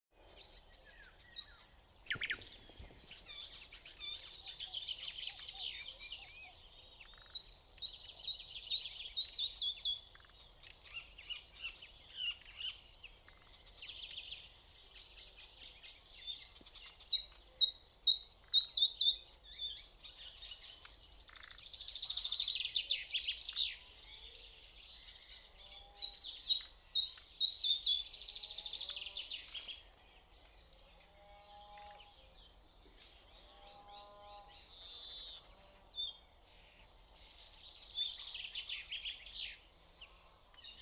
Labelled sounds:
Red-breasted Flycatcher (Ficedula parva)
- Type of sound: song
- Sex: male
- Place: Ottenby, Öland, Sweden
- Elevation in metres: 0
- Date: 2022-06-05 06:30
- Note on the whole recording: Young (2cy) male